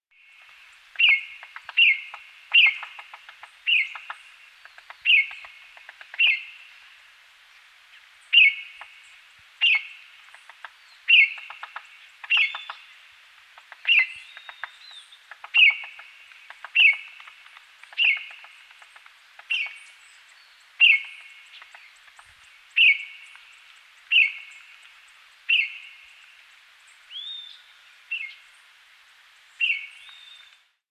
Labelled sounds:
White-edged Oriole (Icterus graceannae)
- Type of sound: song
- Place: El Limon, Lambayeque, Peru
- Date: 2007-12-25 07:00
- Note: ID certainty 90%. (Archiv. tape 521 side A track 103 seq. A)